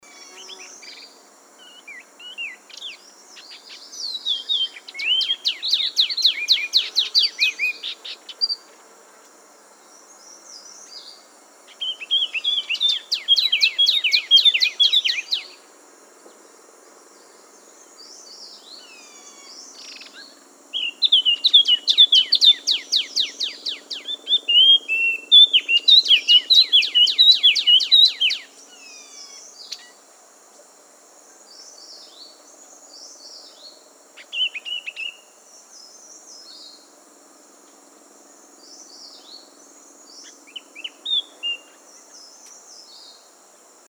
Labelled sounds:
Spot-throated Babbler (Pellorneum albiventre)
- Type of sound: song
- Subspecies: cinnamomeum
- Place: east of Ho Tuyen Lam Lake, Dalat Plateau, Lam Ha District, Lâm Đồng, Vietnam
- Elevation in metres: 1650
- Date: 2014-03-08 14:37